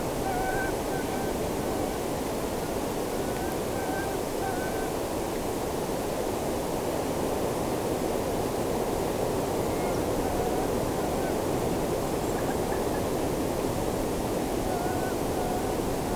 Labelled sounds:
Gyrfalcon (Falco rusticolus)
- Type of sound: song